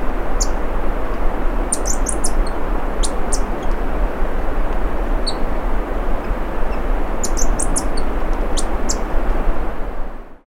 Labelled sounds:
Violet-throated Starfrontlet (Coeligena violifer)
- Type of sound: Song?